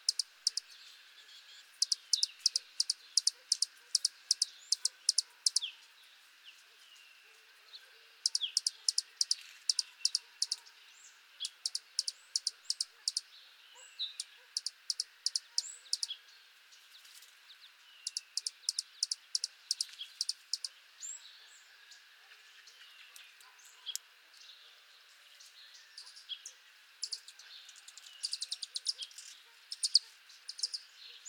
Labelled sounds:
White-eared Hummingbird (Basilinna leucotis)
- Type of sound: song